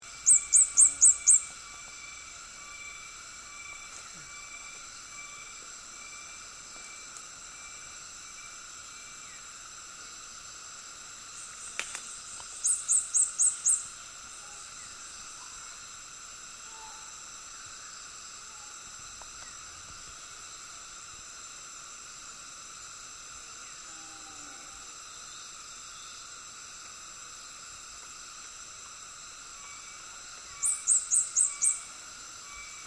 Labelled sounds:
Orange-bellied Flowerpecker (Dicaeum trigonostigma)
- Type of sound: song
- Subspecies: cinereigulare
- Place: Mindanao; Zamboanga, Pasonanca Watershed Reserve, Japa, Philippines
- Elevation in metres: 550
- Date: 2009-12-12
- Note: Previously published on AVoCet as AV10912. Certainty: 100%. ID determined by: not specifically indicated; recordist normally sees birds recorded and indicates if any question. GPS: recordist's estimate